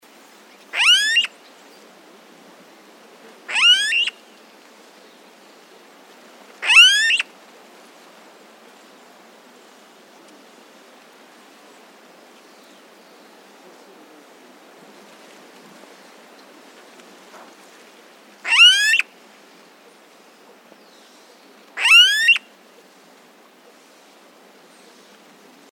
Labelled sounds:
Smooth-billed Ani (Crotophaga ani)
- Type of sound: call
- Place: Above Jardín, Antioquia, Colombia
- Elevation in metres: 2100
- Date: 2007-02-17 09:51
- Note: A high record for this sp